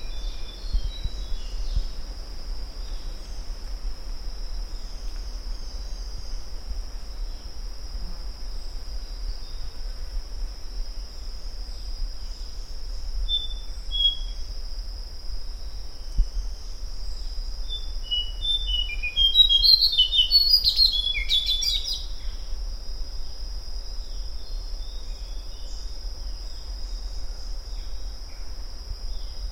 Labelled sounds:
Lesser Shortwing (Brachypteryx leucophris)
- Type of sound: song